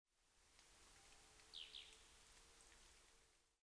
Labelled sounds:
Eurasian Skylark (Alauda arvensis)
- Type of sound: flight call, nocturnal flight call
- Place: Akcja Siemianowka Bird Ringing Station (near Siemianowka), Podlaskie Voivodeship, Poland
- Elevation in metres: 150
- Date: 2021-09-09 02:00